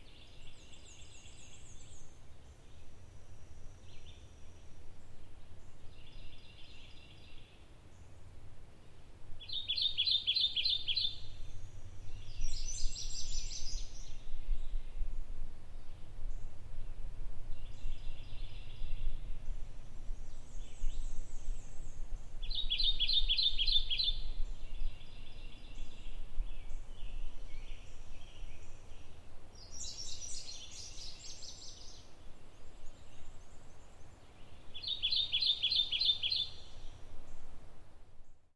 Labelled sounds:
Kentucky Warbler (Geothlypis formosa)
- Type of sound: song